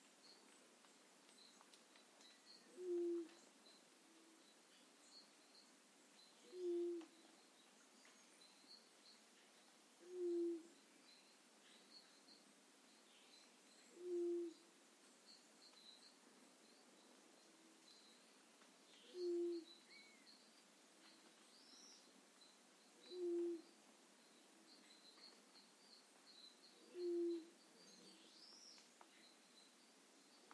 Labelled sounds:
White-throated Quail-Dove (Zentrygon frenata)
- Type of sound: song